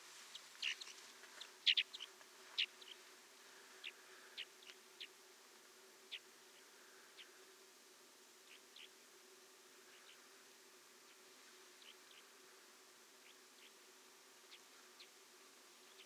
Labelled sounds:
Alpine Accentor (Prunella collaris)
- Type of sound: call, flight call
- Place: Arrondissement de Carpentras (near Bédoin), Vaucluse, Provence-Alpes-Côte d'Azur, France
- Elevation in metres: 1800
- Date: 2021-11-20 09:00